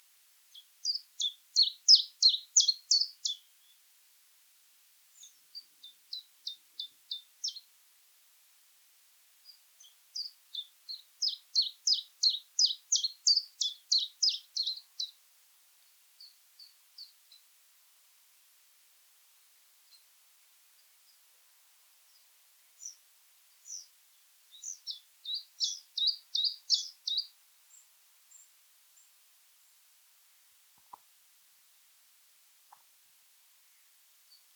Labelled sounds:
Common Chiffchaff (Phylloscopus collybita)
- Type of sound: song
- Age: adult
- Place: Gmina Chełmiec (near Świniarsko), nowosądecki, Małopolskie, Poland
- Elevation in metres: 300
- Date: 2020-06-17 12:00